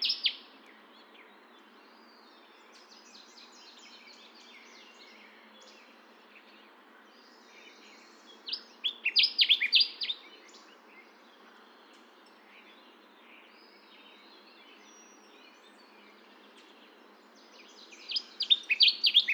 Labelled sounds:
Connecticut Warbler (Oporornis agilis)
- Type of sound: song